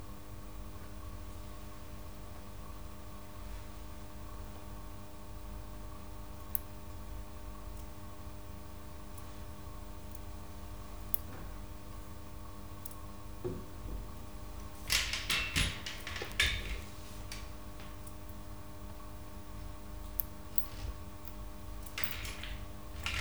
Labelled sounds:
Stictophaula armata
- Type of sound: calling song
- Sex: male
- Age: adult
- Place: Chiang Mai, foothills of Doi Suthep, Huei Kaeo to Monthatarn Waterfall, Thailand
- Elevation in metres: 400
- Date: 1993-04-08
- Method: studio recording
- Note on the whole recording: Filename: star9308_125.wav; light: position-detection lamp; tape no.: KG1/1993; oder anderes Tier; Antwort von CH5277 (W violett rechts); Maennchen laesst sich von zweitem, nicht aufgenommenen Maennchen zu einigen Silben anregen; fliegt nach Weibchen-Antwort schnell und ges